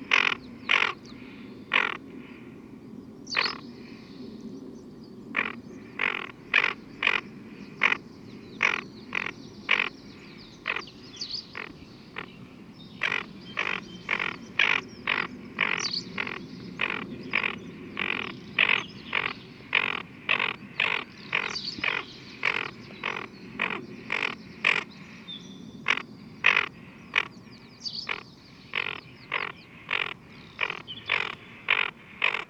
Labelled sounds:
Tufted Duck (Aythya fuligula)